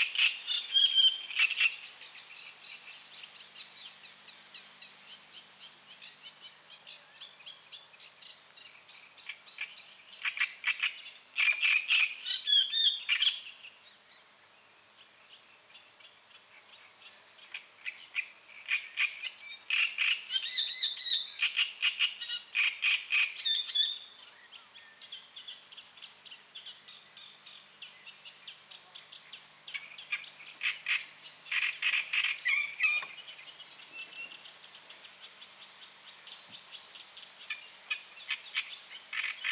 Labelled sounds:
Great Reed Warbler (Acrocephalus arundinaceus)
- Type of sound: song